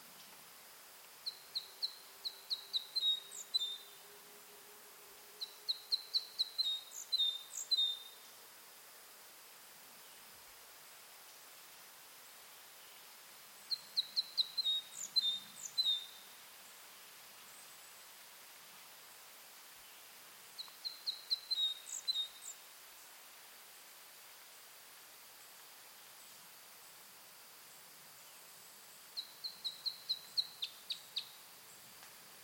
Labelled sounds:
Red Crossbill (Loxia curvirostra)